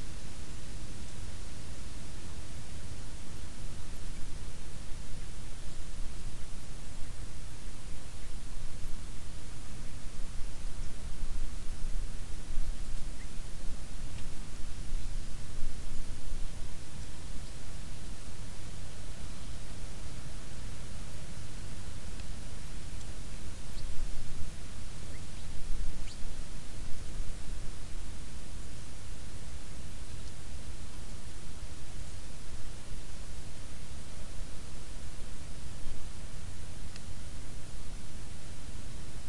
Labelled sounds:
Dusky Grasswren (Amytornis purnelli)
- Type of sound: call